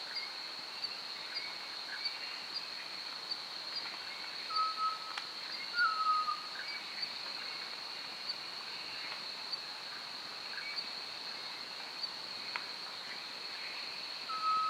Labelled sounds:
Mindanao Scops Owl (Otus mirus)
- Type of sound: song